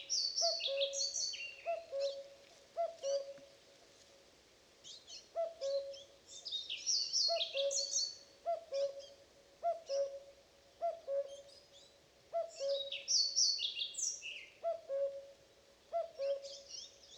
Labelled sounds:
European Pied Flycatcher (Ficedula hypoleuca)
- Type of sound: song